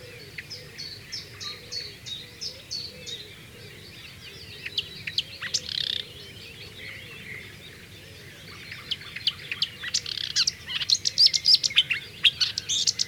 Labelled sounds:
Marsh Warbler (Acrocephalus palustris)
- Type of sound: song